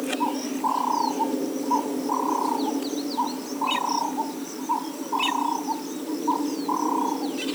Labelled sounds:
Ring-necked Dove (Streptopelia capicola)
- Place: Kilimanjaro International Airport (near Makao Mapya), Hai, Kilimanjaro Region, Tanzania
- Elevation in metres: 900
- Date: 2023-04-29 17:00